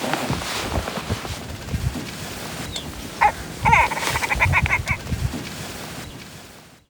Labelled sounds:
Willow Ptarmigan (Lagopus lagopus)
- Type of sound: song
- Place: Teller Rd, Nome, Alaska, United States
- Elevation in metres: 240
- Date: 2023-06-02 16:24